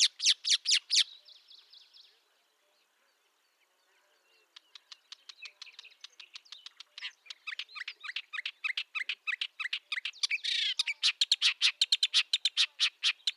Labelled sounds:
Thick-billed Warbler (Arundinax aedon)
- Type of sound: song